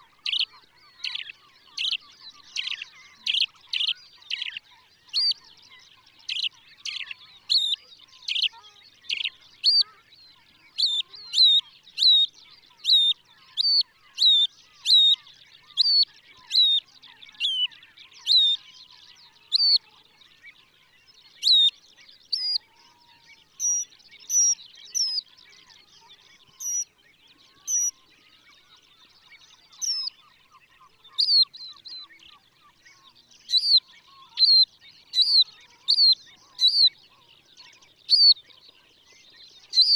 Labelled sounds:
Asian Short-toed Lark (Alaudala cheleensis)
- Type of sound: call